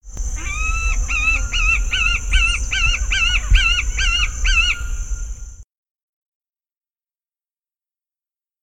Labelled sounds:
White-tailed Hawk (Geranoaetus albicaudatus)
- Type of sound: song
- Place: BDFFP, Amazonas state, Brazil
- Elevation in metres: 110